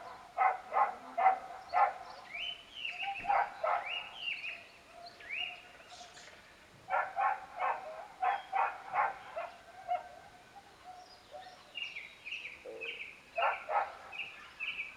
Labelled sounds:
Song Thrush (Turdus philomelos)
- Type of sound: song